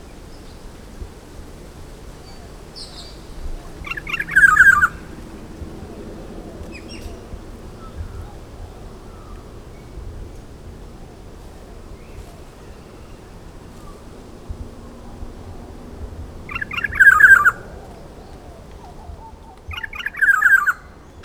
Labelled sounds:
Olive-backed Oriole (Oriolus sagittatus)
- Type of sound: song